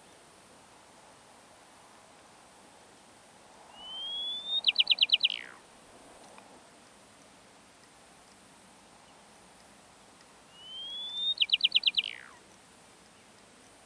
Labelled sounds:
African Rock Pipit (Anthus crenatus)
- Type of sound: song